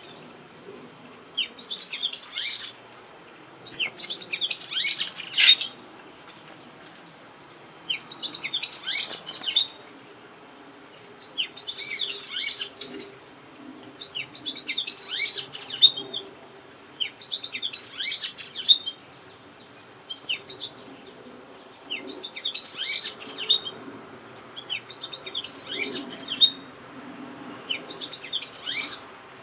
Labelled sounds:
Purple-throated Euphonia (Euphonia chlorotica)
- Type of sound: song